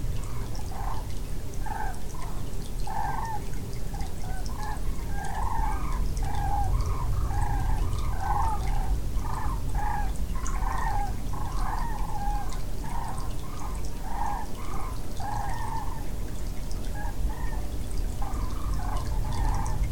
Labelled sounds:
Common Crane (Grus grus)